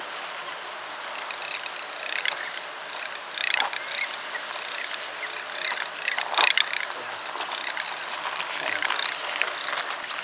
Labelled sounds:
Garganey (Spatula querquedula)
- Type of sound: song
- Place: Parc Natural El Fondo d'Elx-Crevillent, Spain
- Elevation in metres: 10
- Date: 2022-04-24 06:30